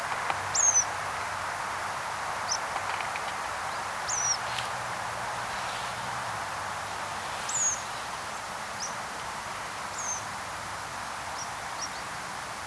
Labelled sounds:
Red-throated Pipit (Anthus cervinus)
- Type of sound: flight call
- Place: Zagreb, Grad Zagreb, Croatia
- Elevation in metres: 110
- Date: 2023-10-19 10:00
- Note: Bird in the flock of Anthus spinoletta. Could this be Anthus cervinus?